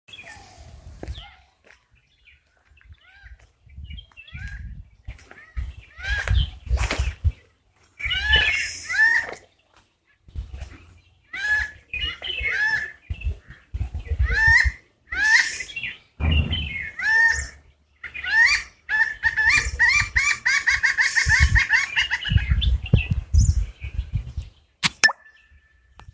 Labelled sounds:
Malabar Grey Hornbill (Ocyceros griseus)
- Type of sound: call
- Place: Valparai, Tamil Nadu, India
- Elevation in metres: 1000
- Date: 2016-12-13 06:00